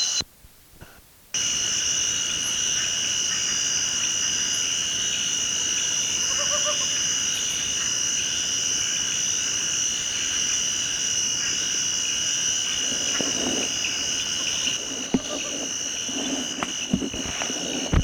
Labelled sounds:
Tropical Screech Owl (Megascops choliba)
- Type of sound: song